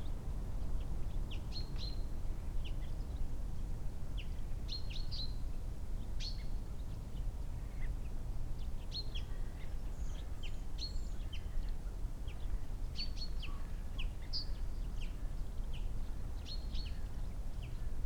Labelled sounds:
Redwing (Turdus iliacus)